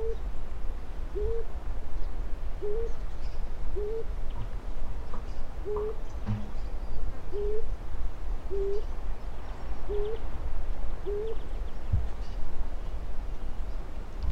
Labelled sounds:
Brush Bronzewing (Phaps elegans)
- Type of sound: call